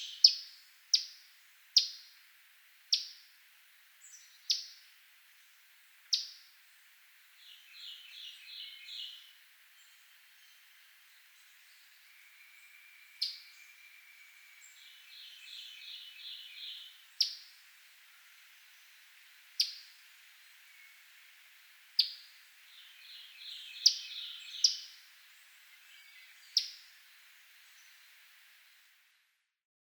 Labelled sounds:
Kentucky Warbler (Geothlypis formosa)